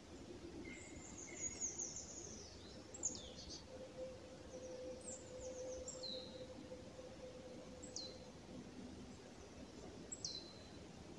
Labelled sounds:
Eurasian Treecreeper (Certhia familiaris)